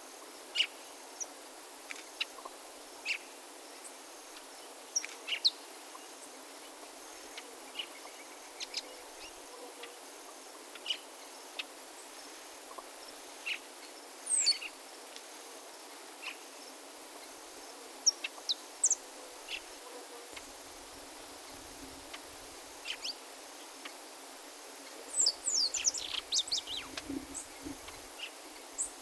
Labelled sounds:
Shiny Cowbird (Molothrus bonariensis)